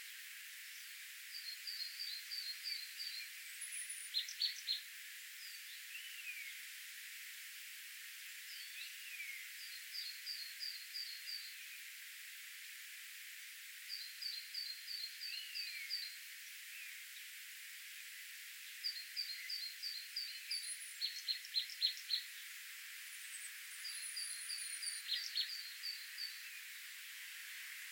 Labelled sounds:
Marsh Tit (Poecile palustris)
- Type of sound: call